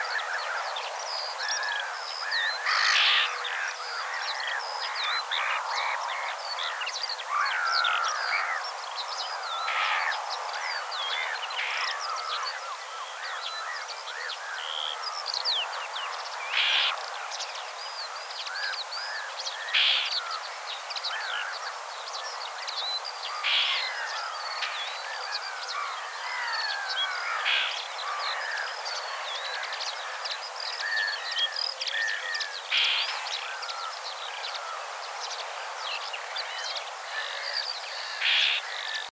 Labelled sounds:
Common Whitethroat (Curruca communis)
- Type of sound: call